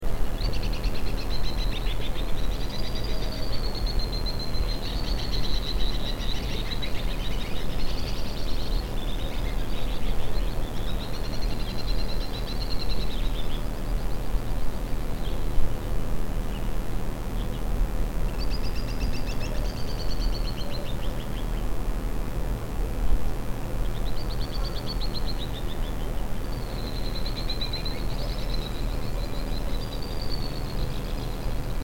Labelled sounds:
White-throated Swift (Aeronautes saxatalis)
- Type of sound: song
- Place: San Miguel de Allende, Jardin Botanico, Mexico
- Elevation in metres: 1900
- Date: 2013-03-24 09:00
- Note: bird in the crack of rocks, I guess